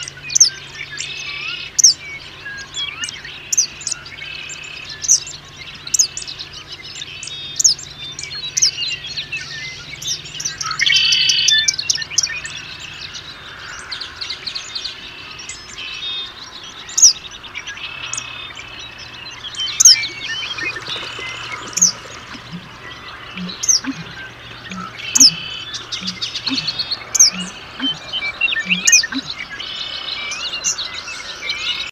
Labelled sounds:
American Bittern (Botaurus lentiginosus)
- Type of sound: song